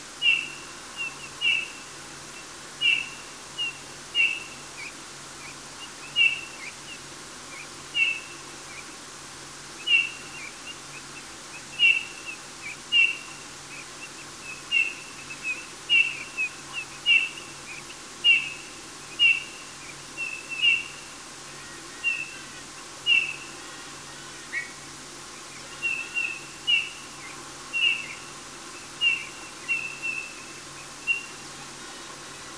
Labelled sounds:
Eurasian Bullfinch (Pyrrhula pyrrhula)
- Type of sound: call